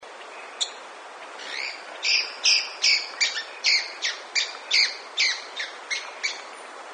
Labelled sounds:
Sclater's Tyrannulet (Phyllomyias sclateri)
- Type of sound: call
- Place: Tariquia, El Cajón, Tarija, Bolivia
- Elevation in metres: 725
- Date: 2000-09-08 9:15